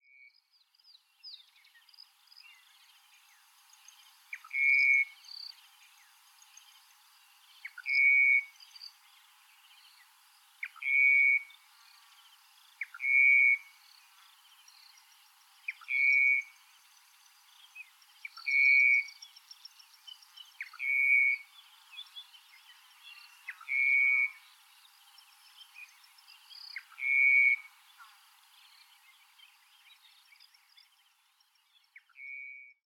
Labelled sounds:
Brubru (Nilaus afer)
- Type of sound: call
- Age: adult
- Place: City of Matlosana (near Klerksdorp), Southern DC, North West, South Africa
- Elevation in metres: 1400
- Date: 2021-12-27 14:00
- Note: Calling from lthorn trees while raining